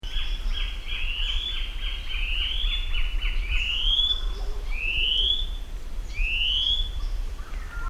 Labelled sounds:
Spectacled Monarch (Symposiachrus trivirgatus)
- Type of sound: song
- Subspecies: albiventris
- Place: Iron Range National Park, QLD, Australia
- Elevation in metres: 100